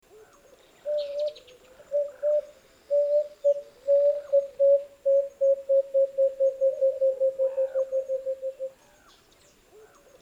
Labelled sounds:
Blue-spotted Wood Dove (Turtur afer)
- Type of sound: song
- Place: Melka Ghebdu, Ethiopia
- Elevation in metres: 1300
- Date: 2014-12-21 16:45
- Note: song from a bird perched hidden low in dense brush along a dry streambed through rocky thornscrub